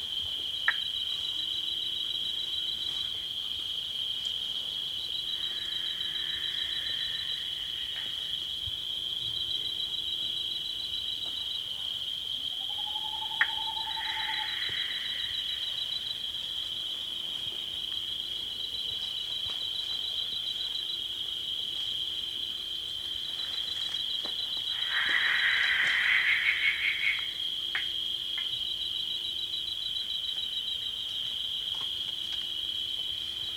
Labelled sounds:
'Santa Marta' Screech-Owl (Megascops sp)
- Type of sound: song